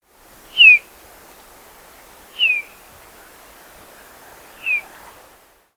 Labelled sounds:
Azores Bullfinch (Pyrrhula murina)
- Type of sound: call
- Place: Povoaçao, S.Miguel, Açores, Portugal
- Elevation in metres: 400
- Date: 2011-10-21 07:00